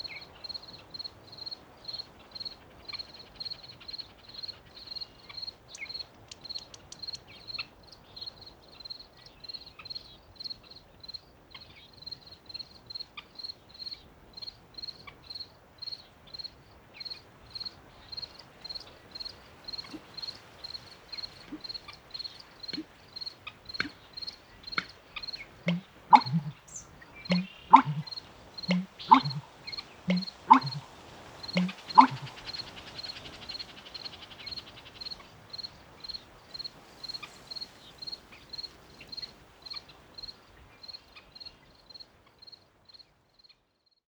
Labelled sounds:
American Bittern (Botaurus lentiginosus)
- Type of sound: song